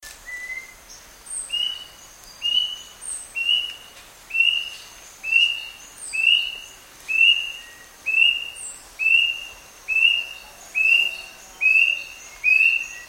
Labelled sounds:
Rusty-breasted Cuckoo (Cacomantis sepulcralis)
- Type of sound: song
- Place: Flores, East of Labuanbajo, Indonesia
- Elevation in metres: 360
- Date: 2015-07-30 09:30